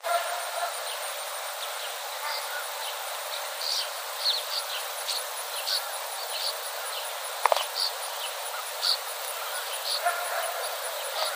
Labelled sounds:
Northern Rough-winged Swallow (Stelgidopteryx serripennis)
- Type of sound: call, flight call
- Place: Dover, Kent County, Delaware, United States
- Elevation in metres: 10
- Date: 2016-07-03 15:30